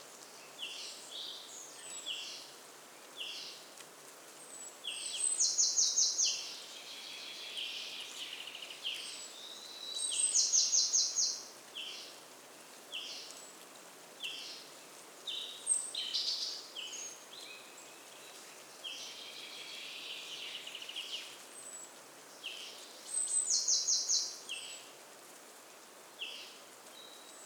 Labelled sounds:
Eurasian Blue Tit (Cyanistes caeruleus)
- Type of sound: song